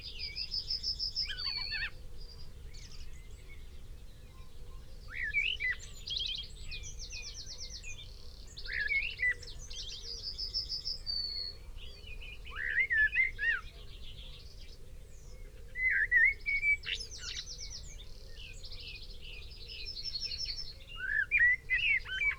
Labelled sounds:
Common Blackbird (Turdus merula)
- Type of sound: song
- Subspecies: merula
- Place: Ryedale District (near West Lutton), North Yorkshire, Englan, United Kingdom
- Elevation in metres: 90
- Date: 2023-04-08 06:13